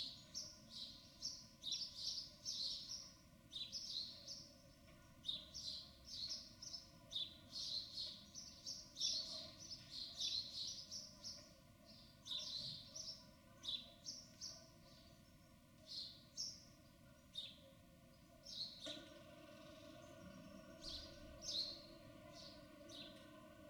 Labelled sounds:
House Sparrow (Passer domesticus)